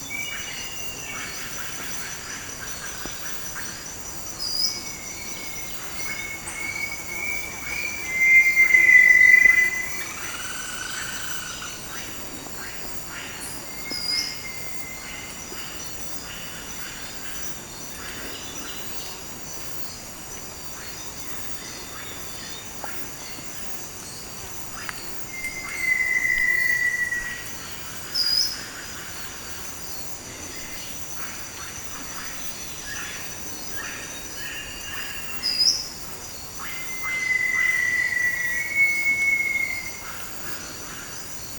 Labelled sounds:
Little Tinamou (Crypturellus soui)
- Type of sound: canto